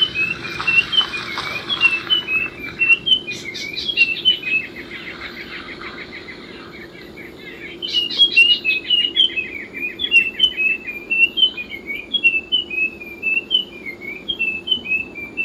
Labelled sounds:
Puff-throated Babbler (Pellorneum ruficeps)
- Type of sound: song